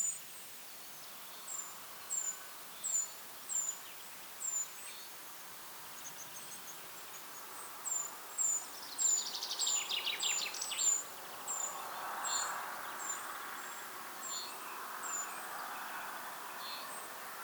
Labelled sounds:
Eurasian Treecreeper (Certhia familiaris)